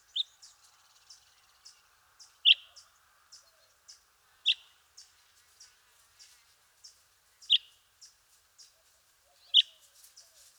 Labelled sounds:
Grey Silky-flycatcher (Ptiliogonys cinereus)
- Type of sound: call